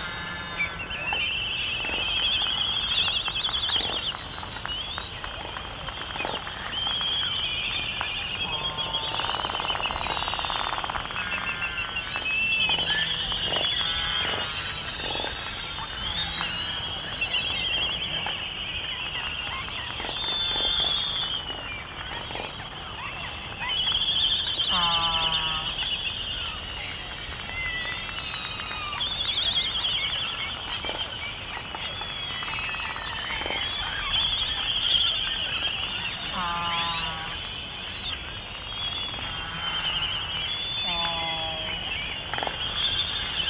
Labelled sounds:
Laysan Albatross (Phoebastria immutabilis)
- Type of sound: call